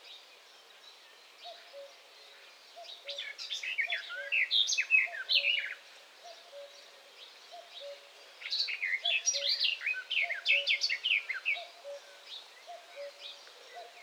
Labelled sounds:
Garden Warbler (Sylvia borin)
- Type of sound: song